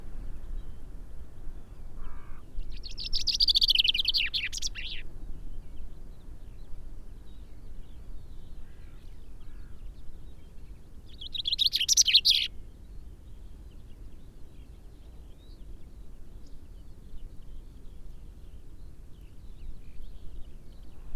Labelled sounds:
Common Chaffinch (Fringilla coelebs)
- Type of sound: song
- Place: Ryedale (near West Lutton), North Yorkshire, England, United Kingdom
- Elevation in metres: 100
- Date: 2014-03-10 07:56